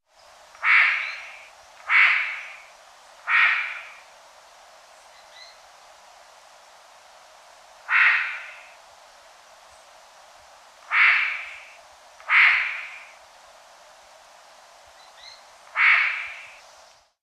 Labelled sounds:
White-collared Jay (Cyanolyca viridicyanus)
- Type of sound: call
- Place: Manu road high, Peru
- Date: 2009-07-19 07:00
- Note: ID certainty 100%. (Archiv. tape 541 side A track 46 seq. A)